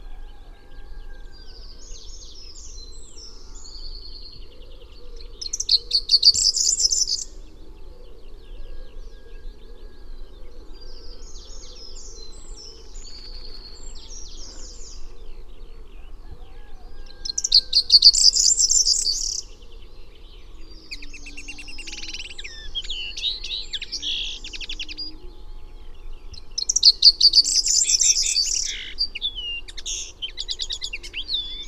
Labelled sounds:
Corn Bunting (Emberiza calandra)
- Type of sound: song